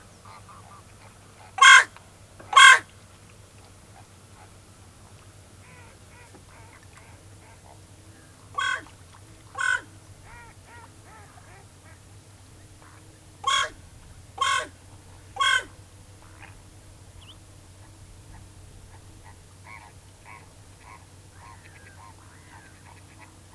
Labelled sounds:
Hooded Crow (Corvus cornix)
- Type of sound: call
- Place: Diaccia Botrona marsh, Castiglione della Pescaia, Italy
- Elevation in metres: 0
- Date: 2013-11-02 07:30
- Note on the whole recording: calls from a perched bird